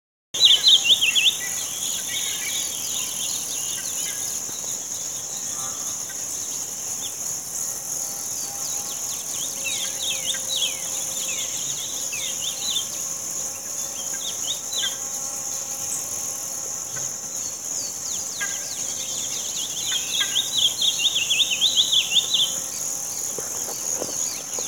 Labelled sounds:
Olive-crowned Yellowthroat (Geothlypis semiflava)
- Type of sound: song
- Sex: male
- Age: adult
- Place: Montenegro, Quindío, Colombia
- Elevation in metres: 1200
- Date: 2021-12-17 08:00